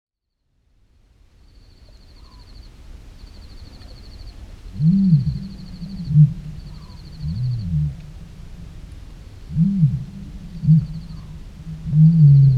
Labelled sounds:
Common Ostrich (Struthio camelus)
- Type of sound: song
- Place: Northern Tuli Game Reserve, Botswana
- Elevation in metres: 550
- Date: 2023-09-08 04:30